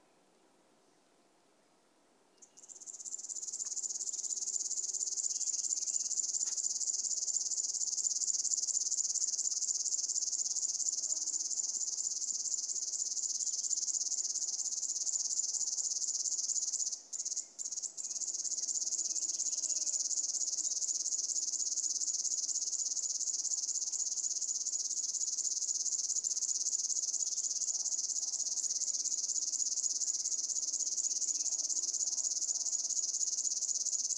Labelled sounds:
River Warbler (Locustella fluviatilis)
- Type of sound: song